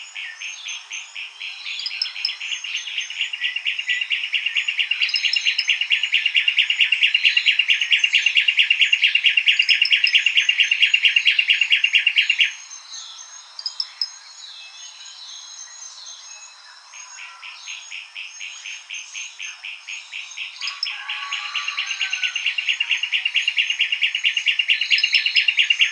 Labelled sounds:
Bangwa Forest Warbler (Bradypterus bangwaensis)
- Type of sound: song